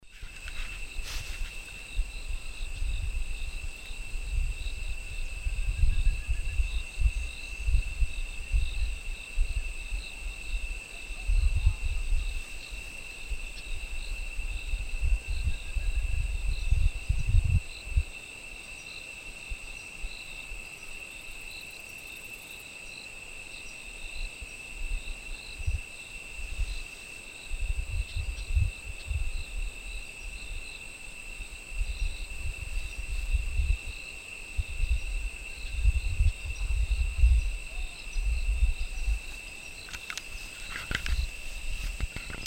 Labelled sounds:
Thicket Antpitta (Hylopezus dives)
- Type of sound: song
- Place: Parque Nacional Patuca, Las Marías Abajo forest patch, Olancho, Honduras
- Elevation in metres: 320
- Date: 2014-04-19 15:00